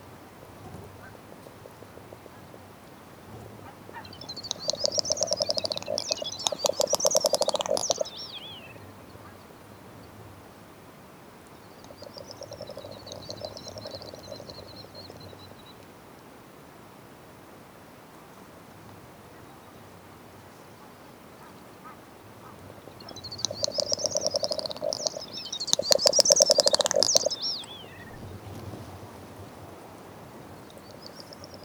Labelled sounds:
Great Snipe (Gallinago media)
- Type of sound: song